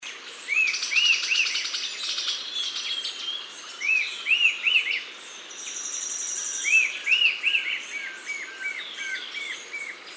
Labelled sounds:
Rufous-tailed Attila (Attila phoenicurus)
- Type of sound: song
- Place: Parque do Zizo, Sao Paulo state, Brazil
- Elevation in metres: 700
- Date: 2006-11-09 05:32